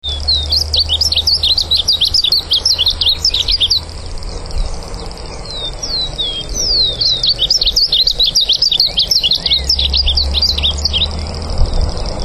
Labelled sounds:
Glaucous-blue Grosbeak (Cyanoloxia glaucocaerulea)
- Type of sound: song
- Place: Bella Unión, Artigas, Uruguay
- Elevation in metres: 60
- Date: 2012-11-07 14:00